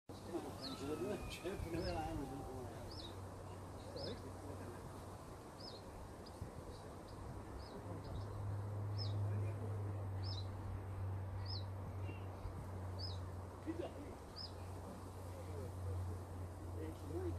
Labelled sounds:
Common Chiffchaff (Phylloscopus collybita)
- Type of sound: call
- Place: Rodley NR, Leeds., United Kingdom
- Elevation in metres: 0
- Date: 2017-07-30 15:00
- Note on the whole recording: This weekend at Rodley NR, Leeds; a phllosc sp was calling for long periods of time as it frenetically moved from tree to bush. I couldn't get a photo nor observe for long, but I thought it looked more Willow Warb rather than Chiffchaff, but unsure. Have a listen as I think this follows on from the post (XC381353) John